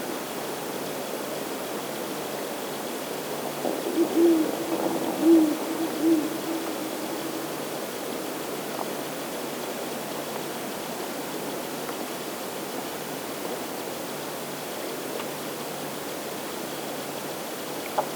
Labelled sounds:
Great Horned Owl (Bubo virginianus)
- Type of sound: song